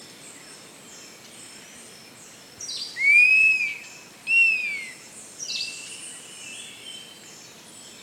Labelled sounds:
Rufous Mourner (Rhytipterna holerythra)